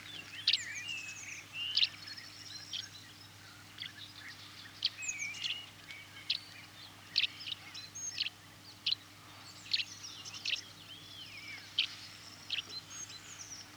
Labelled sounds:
Greater Short-toed Lark (Calandrella brachydactyla)
- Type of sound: flight call
- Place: Arrondissement de Bastia (near Rogliano), Haute-Corse, Corsica, France
- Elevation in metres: 10
- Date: 2023-05-06 09:00